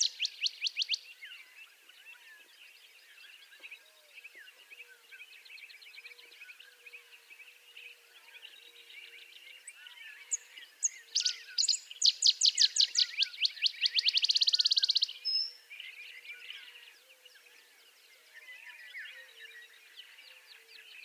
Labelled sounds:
Botteri's Sparrow (Peucaea botterii)
- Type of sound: dawn song